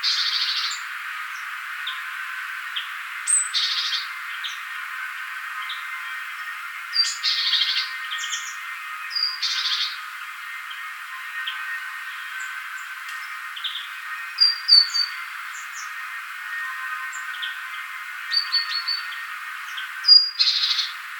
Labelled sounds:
Great Tit (Parus major)